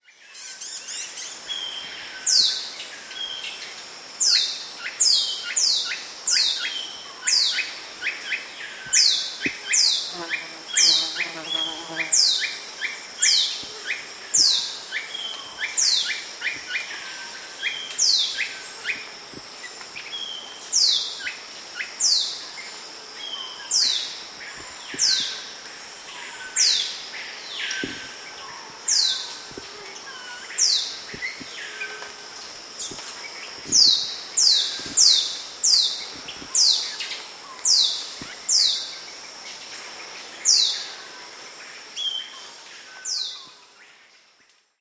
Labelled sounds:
Fulvous Shrike-Tanager (Lanio fulvus)
- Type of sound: call, song
- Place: Km 19, road D6, Roura, French Guiana
- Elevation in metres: 220
- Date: 2019-08-22 13:30